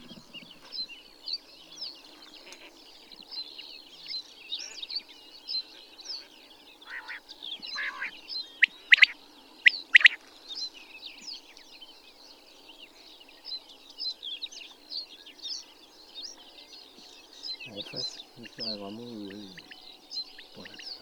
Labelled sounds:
Common Quail (Coturnix coturnix)
- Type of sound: song